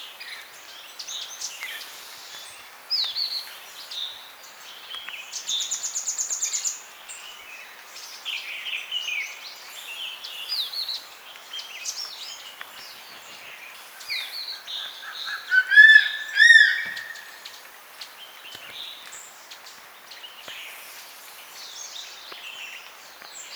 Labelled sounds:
Crested Serpent Eagle (Spilornis cheela)
- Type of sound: call